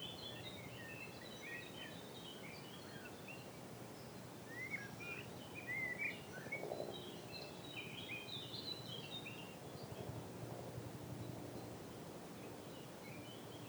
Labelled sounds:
Eurasian Blackcap (Sylvia atricapilla)
- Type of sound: song